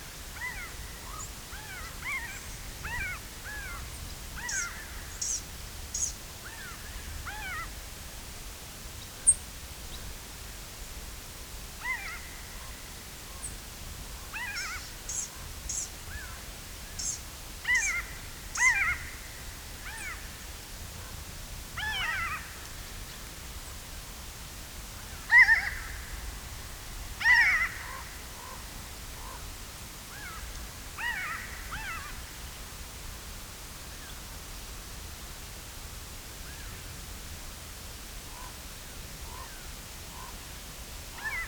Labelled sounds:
Pinyon Jay (Gymnorhinus cyanocephalus)